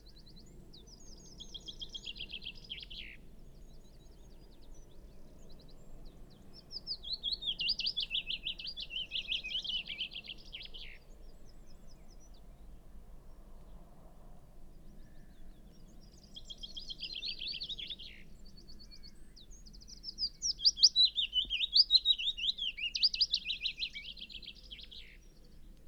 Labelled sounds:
Willow Warbler (Phylloscopus trochilus)
- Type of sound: song